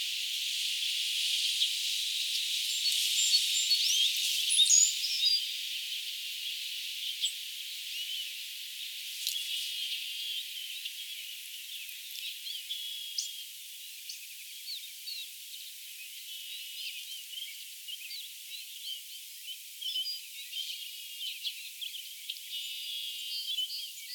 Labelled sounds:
Brown-headed Cowbird (Molothrus ater)